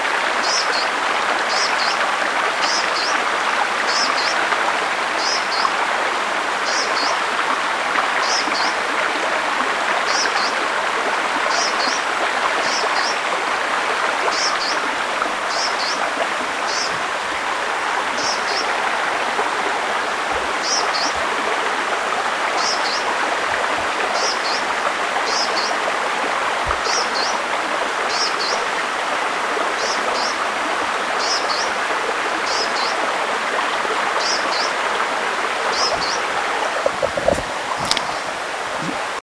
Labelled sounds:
Magnificent Sunbird (Aethopyga magnifica)
- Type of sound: song